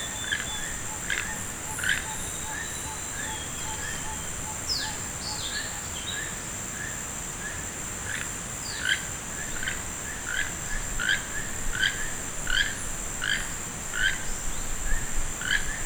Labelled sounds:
Keel-billed Toucan (Ramphastos sulfuratus)
- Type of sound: song